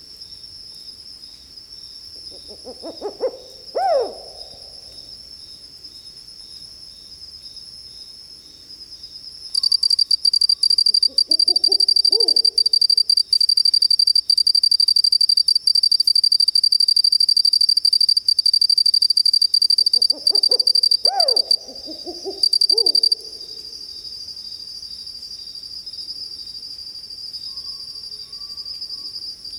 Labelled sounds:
Black-banded Owl (Strix huhula)
- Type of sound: song